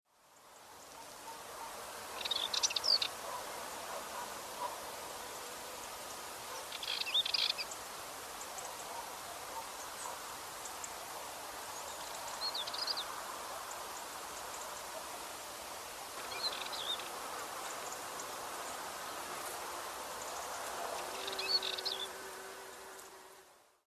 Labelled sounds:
Dartford Warbler (Curruca undata)
- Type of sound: Territorial song
- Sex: male
- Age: adult
- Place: Sete Fontes, São Victor (near Braga) Braga, Portugal
- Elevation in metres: 220
- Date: 2019-10-22 11:53